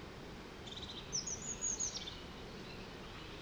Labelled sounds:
European Crested Tit (Lophophanes cristatus)
- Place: Kiesgrube Tettnanger Wald Tettnang Bodenseekreis FN, Baden-Württemberg, Germany
- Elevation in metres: 420
- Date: 2023-05-18 12:00